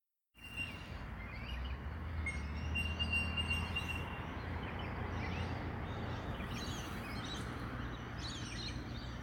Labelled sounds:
Australian Ringneck (Barnardius zonarius)
- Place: Cobb St After Queenscliffe Rd (near Wembley Downs), City of Stirling, Western Australia, Australia
- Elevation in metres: 50
- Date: 2020-09-21 08:00
- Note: Recording not modified. Bird sitting in tree, perhaps 10 metres off the ground. Weather cloudy (cloud cover >95%) but not raining